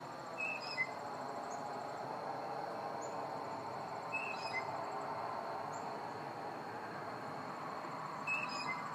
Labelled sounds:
Blue Jay (Cyanocitta cristata)
- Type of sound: call
- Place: Michigan, Island Lake SRA, United States
- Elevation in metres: 260
- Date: 2016-09-13 18:00
- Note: Details: ** Did not see bird. ** A repeating call approximately 3-4 seconds apart. ** Vegetation: backyard trees...sounded like was fairly high up in tree. ** Weather: clear, sunny, temp around 72F. ** Background noise is cars driving by